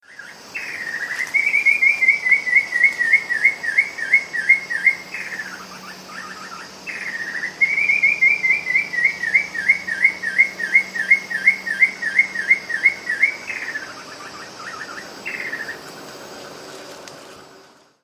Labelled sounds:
Marbled Wren-Babbler (Turdinus marmoratus)
- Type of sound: song
- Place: Bentong (near Batang Kali), Pahang, Malaysia
- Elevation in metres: 950
- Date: 2019-03-02 16:00